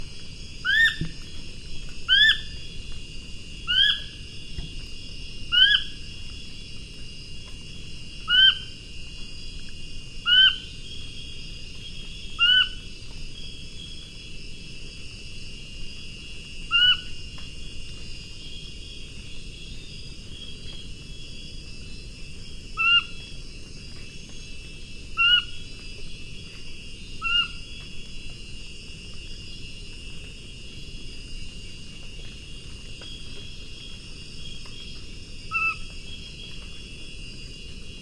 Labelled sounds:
Simeulue Scops Owl (Otus umbra)
- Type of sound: song
- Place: Linggi, Simeulue, Indonesia
- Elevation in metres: 50
- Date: 2019-07-12 04:30